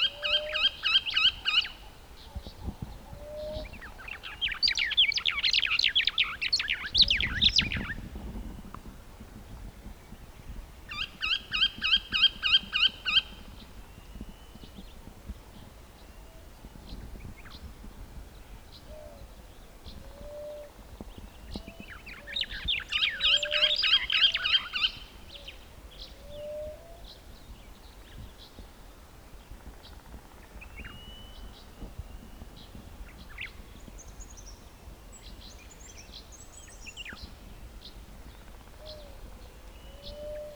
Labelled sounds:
Red-throated Wryneck (Jynx ruficollis)
- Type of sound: call